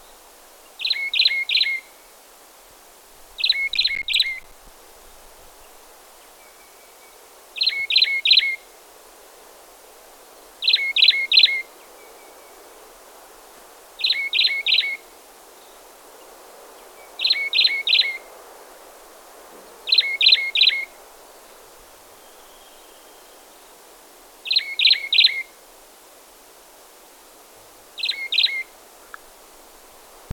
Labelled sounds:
Juniper Titmouse (Baeolophus ridgwayi)
- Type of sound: song